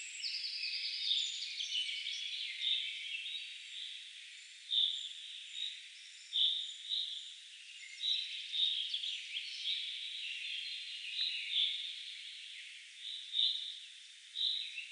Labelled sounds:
Common Chaffinch (Fringilla coelebs)